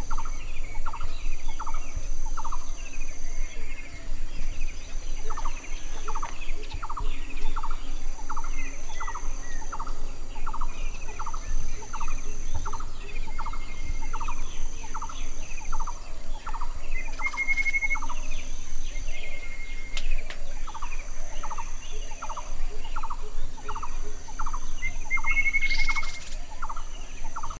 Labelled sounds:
Buff-chested Babbler (Cyanoderma ambiguum)
- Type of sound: call